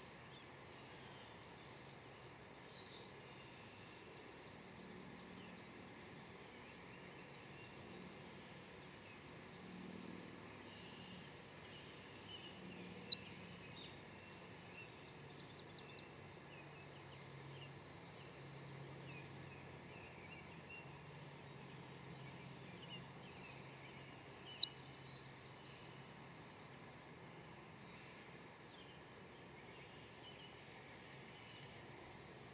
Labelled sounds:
Grasshopper Sparrow (Ammodramus savannarum)
- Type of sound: song